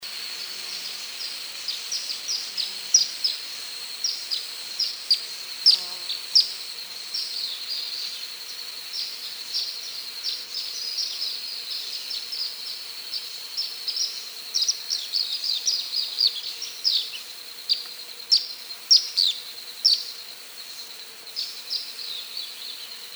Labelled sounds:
Grey-rumped Swift (Chaetura cinereiventris)
- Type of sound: flight call
- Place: Reserva Biológica A. Ruschi, ES, Brazil
- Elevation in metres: 850
- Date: 1998-10-28 11:02
- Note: over montane forest